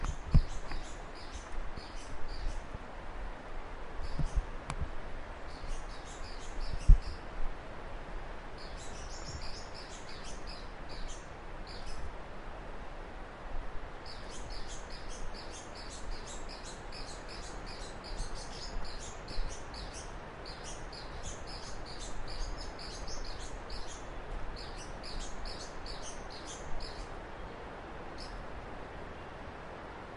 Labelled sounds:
Crested Ant Tanager (Habia cristata)
- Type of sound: call
- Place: Parque Regional Natural Ucumarí, La Pastora, Risaralda, Colombia
- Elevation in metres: 2500
- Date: 2018-07-06 07:33
- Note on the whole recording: Originally ID unknown. Recorded 2 km above El Cedral, Ucumari